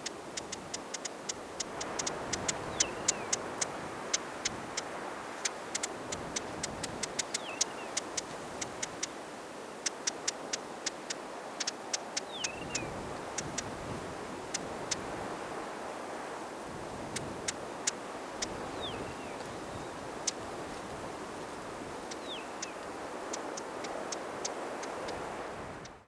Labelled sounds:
Tristram's Warbler (Curruca deserticola)
- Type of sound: call